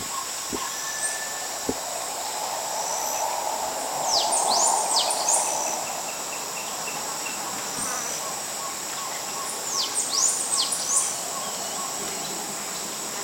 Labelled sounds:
Bananaquit (Coereba flaveola)
- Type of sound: song